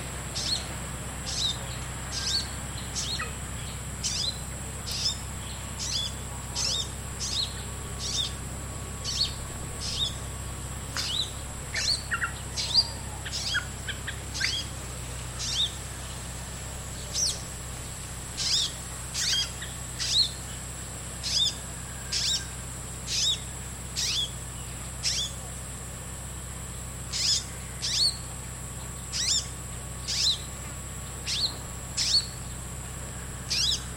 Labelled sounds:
Brown-throated Sunbird (Anthreptes malacensis)
- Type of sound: call